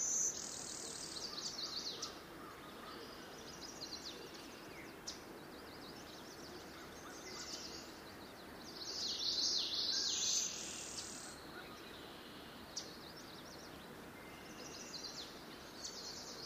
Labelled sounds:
Blue-winged Warbler (Vermivora cyanoptera)
- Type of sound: song